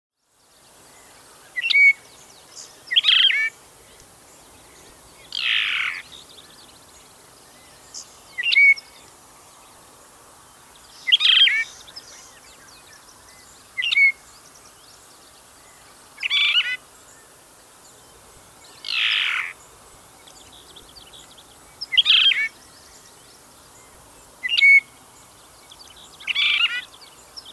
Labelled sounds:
Phainopepla (Phainopepla nitens)
- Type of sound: call, song
- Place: Proctor Valley Rd, San Diego County, California, United States
- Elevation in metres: 170
- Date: 2020-05-14 06:20